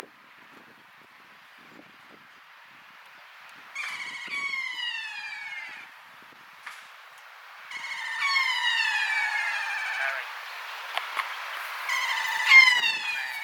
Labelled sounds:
Kea (Nestor notabilis)
- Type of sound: call
- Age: adult
- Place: Arthur's Pass National Park, Selwyn District, Canterbury, New Zealand
- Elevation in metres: 750
- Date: 2022-12-08 17:30
- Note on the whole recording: Calls from several Keas in trees in the nearby woods about 50 meters from Arthur's Pass village